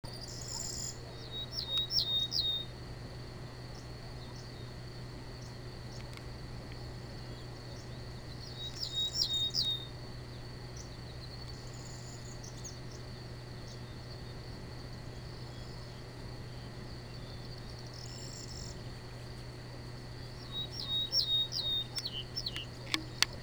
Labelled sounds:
Ortolan Bunting (Emberiza hortulana)
- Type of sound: song
- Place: Donske, Ukraine
- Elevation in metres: 280
- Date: 2018-05-03 17:30
- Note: forest-belt